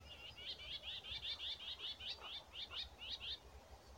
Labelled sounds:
Common Whitethroat (Curruca communis)
- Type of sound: call
- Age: adult
- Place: Kupina, Općina Oprisavci, Brodsko-posavska županija, Croatia
- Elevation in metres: 80
- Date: 2020-05-08 10:00